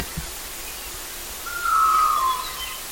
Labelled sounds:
White-shouldered Ibis (Pseudibis davisoni)
- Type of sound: call
- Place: Tmat Boey, Preah Vihear Province, Cambodia
- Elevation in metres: 70
- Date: 2015-02-07 07:30